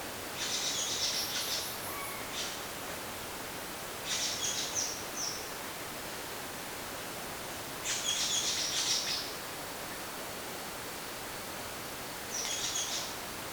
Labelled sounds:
Common Square-tailed Drongo (Dicrurus ludwigii)
- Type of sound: call
- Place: Suni camp, Chita Forest, southern Udzungwa Scarp, Tanzania
- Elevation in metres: 1502
- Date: 2019-07-14 18:48